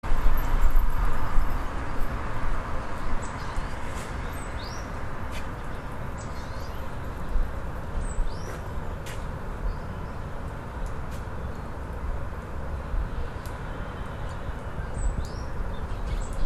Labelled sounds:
Great Tit (Parus major)
- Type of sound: call
- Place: sevilla, andalucía, Spain
- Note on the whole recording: Two birds perched on trees near my window. Two type calls